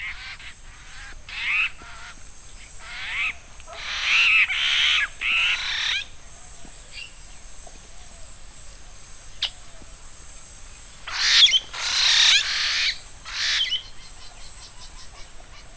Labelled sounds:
Oriole Blackbird (Gymnomystax mexicanus)
- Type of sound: song
- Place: Rio Sarare/Rio Burguita, Apure, Venezuela
- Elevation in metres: 0
- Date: 1996-12-30 16:00
- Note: ID certainty 100%. (Archiv. tape 51 side B track 15 seq. A)